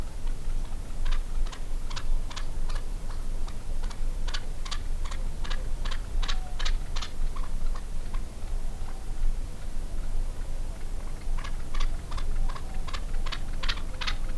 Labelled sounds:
Barbary Partridge (Alectoris barbara)
- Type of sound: song
- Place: Abona (near Vilaflor), Santa Cruz de Tenerife, Canarias, Spain
- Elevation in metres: 1600
- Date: 2017-01-10 10:00